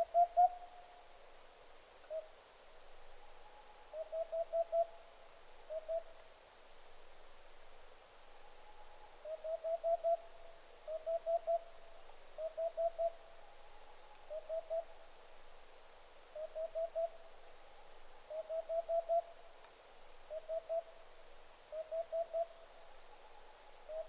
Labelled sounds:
Boreal Owl (Aegolius funereus)
- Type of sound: song